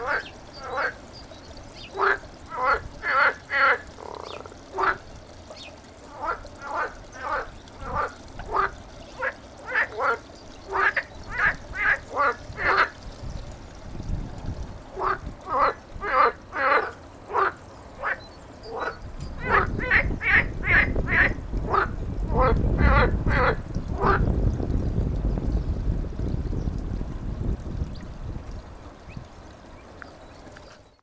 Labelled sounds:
Levante water frog (Pelophylax bedriagae)